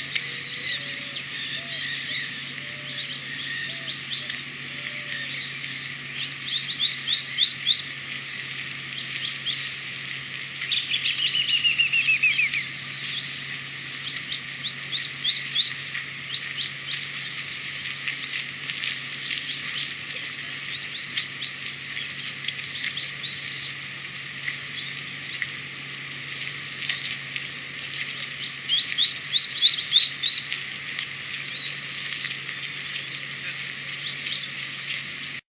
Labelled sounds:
Masked Gnatcatcher (Polioptila dumicola)
- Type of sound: song